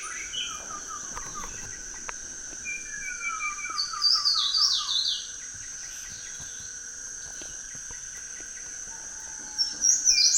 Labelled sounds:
Limestone Leaf Warbler (Phylloscopus calciatilis)
- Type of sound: song